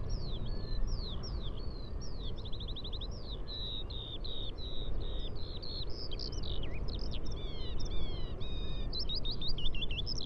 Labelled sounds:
Eurasian Skylark (Alauda arvensis)